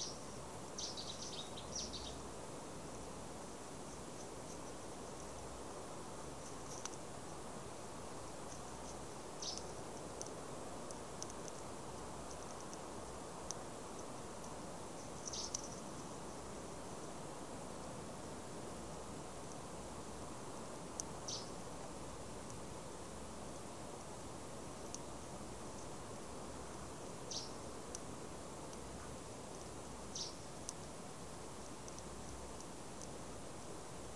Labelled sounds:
Cetti's Warbler (Cettia cetti)
- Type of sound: song